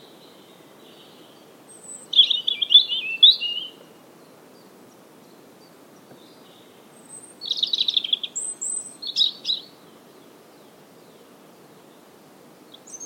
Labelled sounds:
European Robin (Erithacus rubecula)
- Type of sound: song